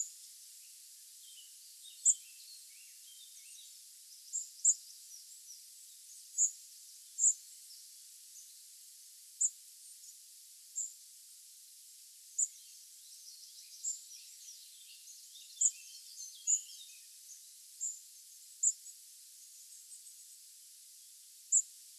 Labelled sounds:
Eurasian Wren (Troglodytes troglodytes)
- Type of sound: begging call